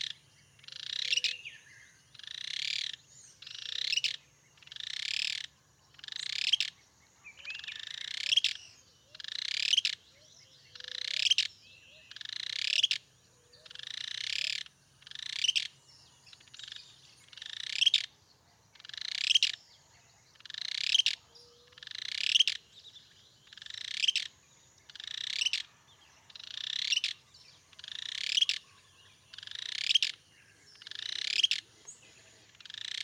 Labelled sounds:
Tawny-crowned Pygmy Tyrant (Euscarthmus meloryphus)
- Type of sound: song